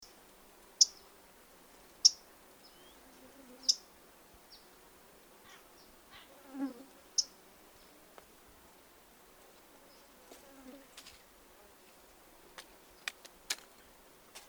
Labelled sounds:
MacGillivray's Warbler (Geothlypis tolmiei)
- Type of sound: call
- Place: Reserva Monte Mojino, Sonora, Mexico
- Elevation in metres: 320
- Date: 2013-12-18 16:30